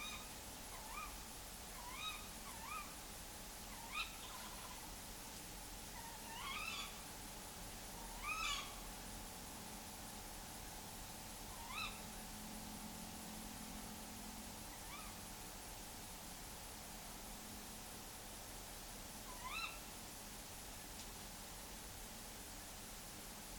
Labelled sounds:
Tawny Owl (Strix aluco)